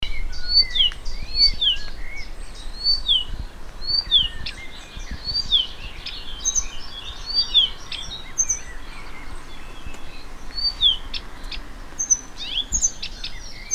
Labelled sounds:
Blyth's Reed Warbler (Acrocephalus dumetorum)
- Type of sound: song
- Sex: male
- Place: Great Britain (near Barton-upon-Humber), North Lincolnshire, England, United Kingdom
- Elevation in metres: 0
- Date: 2020-06-07 12:00
- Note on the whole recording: singing from edge of seedbed and in hedge of hawthorn and wild rose and ash and feeding low down in nettles; mimicking many species including Beeater, Quail, Swallow, Chaffinch and Great Tit